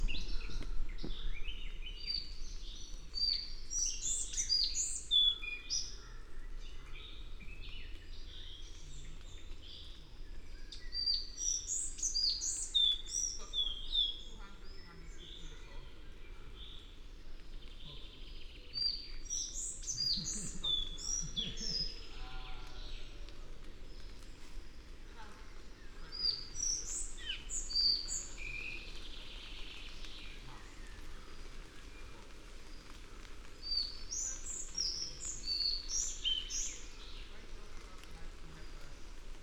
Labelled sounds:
Collared Flycatcher (Ficedula albicollis)
- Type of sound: call, song
- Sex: male
- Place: Bialowieza Forest, Poland
- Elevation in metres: 160
- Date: 2014-05-13 06:10
- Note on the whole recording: Collared flycatcher song and calls ... not filtered ... parabolic ... drops falling from trees and hitting reflector ... voices